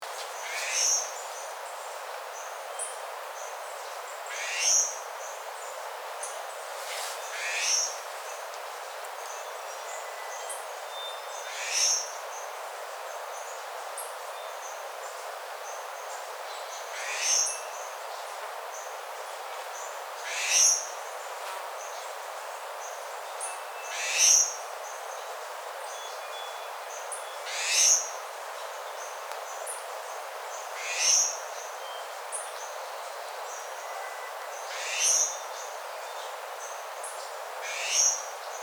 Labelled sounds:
Black-faced Solitaire (Myadestes melanops)
- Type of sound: call
- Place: Sendero Los Quetzales, Chiriqui Province, Panama
- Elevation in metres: 2400
- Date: 2009-03-22 09:50
- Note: originally posted as mystery number 979